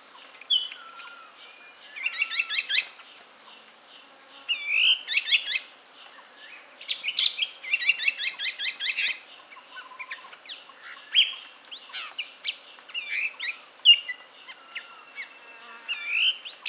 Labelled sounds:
Striated Bulbul (Alcurus striatus)